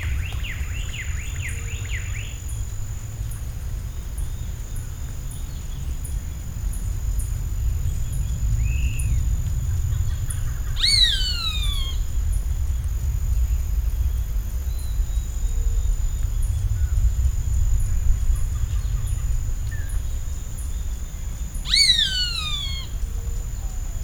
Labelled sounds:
Roadside Hawk (Rupornis magnirostris)
- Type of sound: song